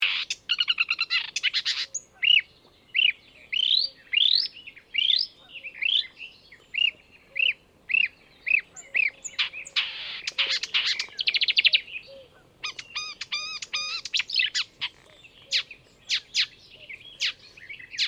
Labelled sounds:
Marsh Warbler (Acrocephalus palustris)
- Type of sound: song
- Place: Mörkö, Södermanland, Sweden
- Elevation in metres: 0
- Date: 2016-06-16 00:00
- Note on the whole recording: SNR 58dB(ISO/ITU) Obs på Artportalen